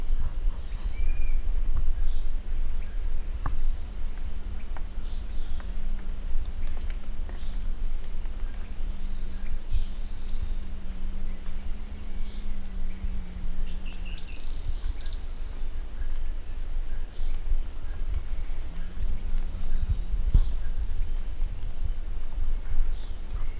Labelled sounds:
Ecuadorian Tyrannulet (Phylloscartes gualaquizae)
- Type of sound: song
- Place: Reserva Maycu, Nangaritza, Provincia de Zamora Chinchipe, Ecuador
- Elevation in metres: 1000
- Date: 2014-02-06 14:00